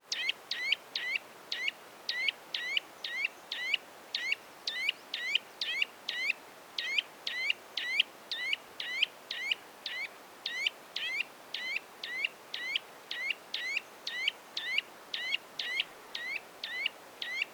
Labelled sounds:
Eurasian Nuthatch (Sitta europaea)
- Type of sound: call
- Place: Aiaste, Kanepi Parish, Põlva maakond, Estonia
- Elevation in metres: 180
- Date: 2024-02-26 10:00
- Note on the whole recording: Dwuuet call. hpf